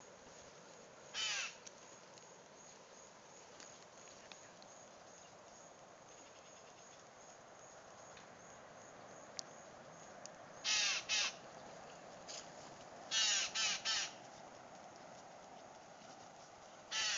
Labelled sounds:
Purplish-backed Jay (Cyanocorax beecheii)
- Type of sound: call, song
- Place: Paraje del Rey, San Blas, Nayarit, Mexico
- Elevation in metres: 10
- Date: 2015-03-22 18:56